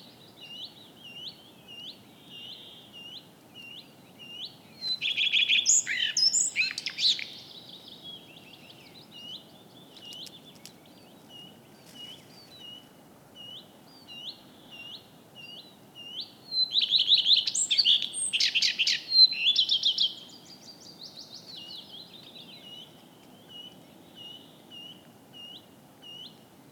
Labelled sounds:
Common Redstart (Phoenicurus phoenicurus)
- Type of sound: song